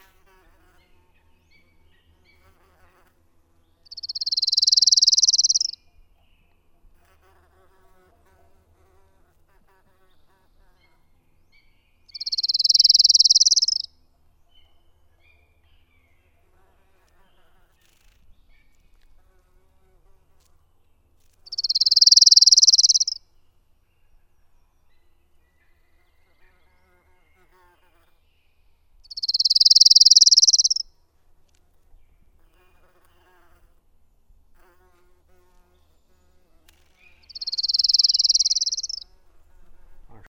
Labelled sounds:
Orange-crowned Warbler (Leiothlypis celata)
- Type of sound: song